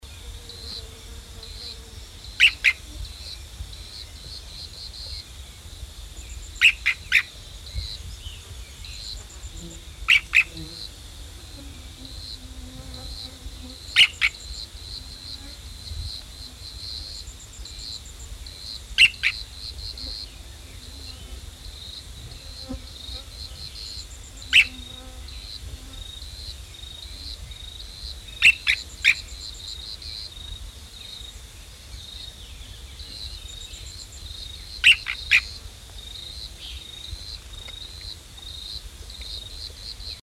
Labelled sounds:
Maranon Crescentchest (Melanopareia maranonica)
- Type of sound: call
- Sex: male
- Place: Zamora-Chinchipe: SE Zumba: turnoff to Chito on La Chonta - El Chorro road, Ecuador
- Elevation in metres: 1150
- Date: 2003-02-08 14:25